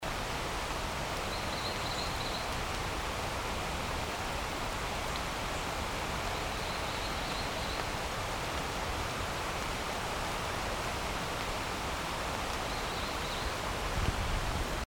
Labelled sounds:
Rufous-crowned Greenlet (Hylophilus poicilotis)
- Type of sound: song
- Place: Parque Nacional Itatiaia (Hotel Simon), Rio de Janeiro, Brazil
- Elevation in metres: 1080
- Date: 2004-02-25